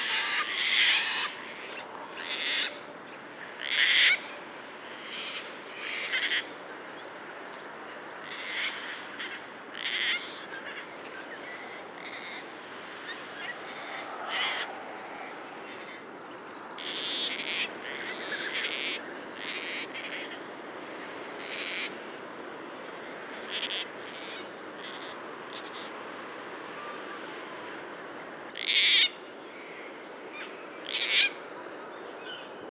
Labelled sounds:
Gang-gang Cockatoo (Callocephalon fimbriatum)
- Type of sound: call